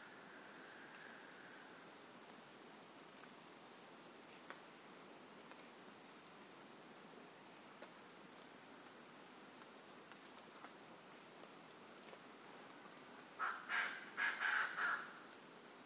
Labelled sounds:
Koklass Pheasant (Pucrasia macrolopha)
- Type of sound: song